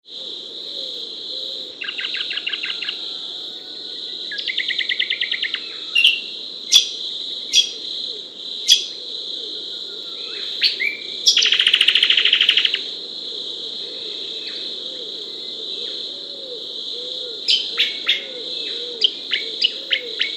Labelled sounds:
Grey-eared Honeyeater (Lichmera incana)
- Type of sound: song
- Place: France Ouvea, New Caledonia, France
- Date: 2009-06-30